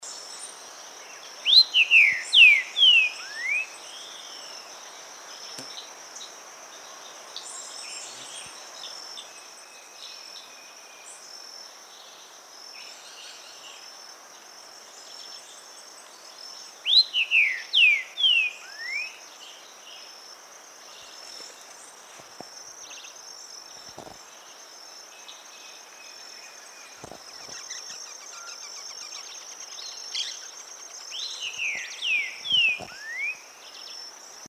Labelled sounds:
Green-winged Saltator (Saltator similis)
- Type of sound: song
- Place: Ubatuba, SP. Corcovado, Brazil
- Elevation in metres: 20
- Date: 1994-10-09 08:00
- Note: Edge of humid coastal forest